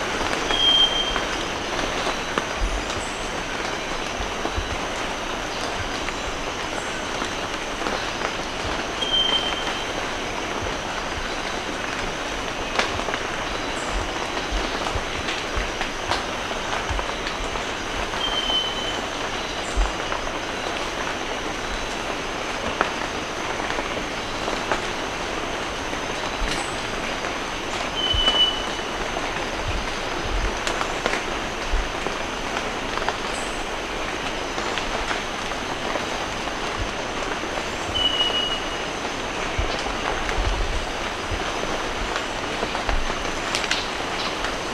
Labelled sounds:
Southern Nightingale-Wren (Microcerculus marginatus)
- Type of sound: song